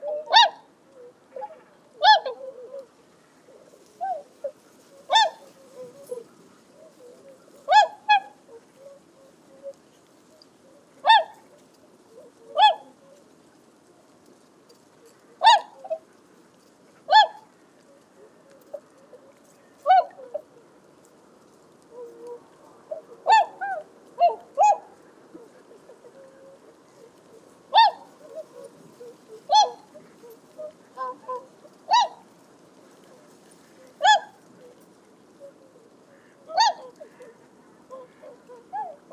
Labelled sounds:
Tundra Swan (Cygnus columbianus)
- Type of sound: alarm call